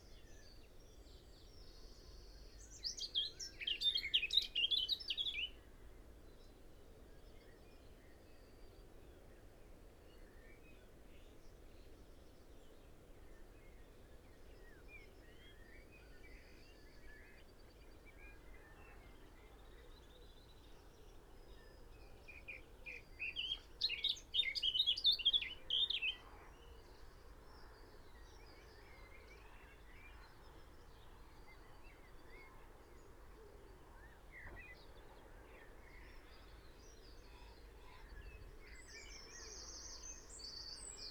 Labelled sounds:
European Robin (Erithacus rubecula)
- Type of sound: song
- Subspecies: melophilus
- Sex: male
- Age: adult
- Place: Ryedale District (near West Lutton), North Yorkshire, England, United Kingdom
- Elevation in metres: 90
- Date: 2021-05-21 07:17